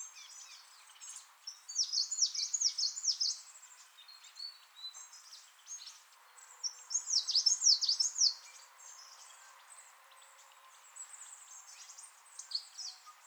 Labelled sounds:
Blyth's Leaf Warbler (Phylloscopus reguloides)